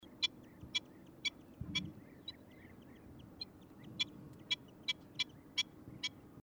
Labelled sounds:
Black-winged Stilt (Himantopus himantopus)
- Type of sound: call
- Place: Llacunes de Montral, Spain
- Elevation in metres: 233
- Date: 2008-08-24 10:00